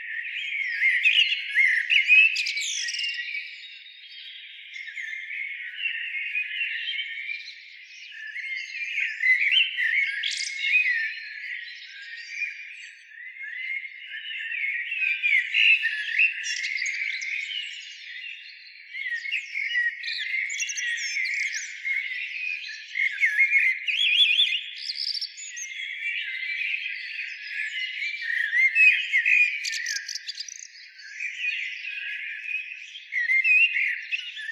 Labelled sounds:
Common Blackbird (Turdus merula)
- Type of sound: song